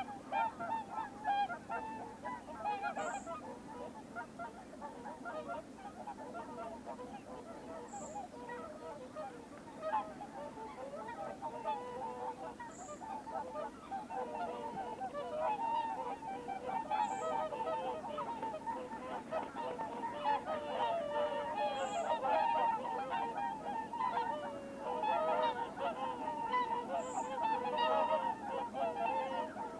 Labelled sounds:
Whooper Swan (Cygnus cygnus)